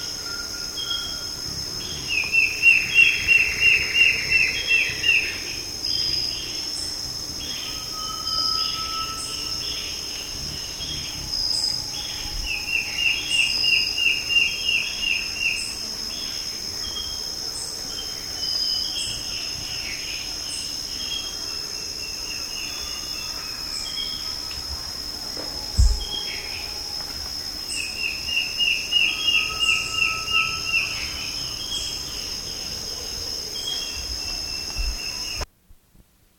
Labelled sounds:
Black-headed Antbird (Percnostola rufifrons)